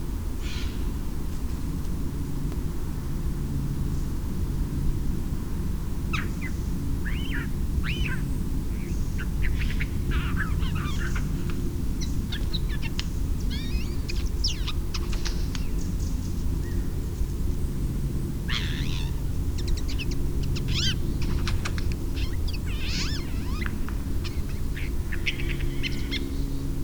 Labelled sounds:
Eurasian Jay (Garrulus glandarius)